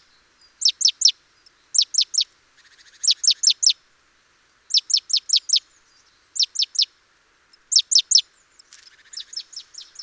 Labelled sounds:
Great Tit (Parus major)
- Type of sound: alarm call